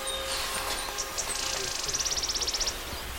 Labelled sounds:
Gansu Leaf Warbler (Phylloscopus kansuensis)
- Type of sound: song
- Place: Beishan National Forest Park, Haidong, Qinghai, China
- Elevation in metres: 3200
- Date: 2014-07-01 08:00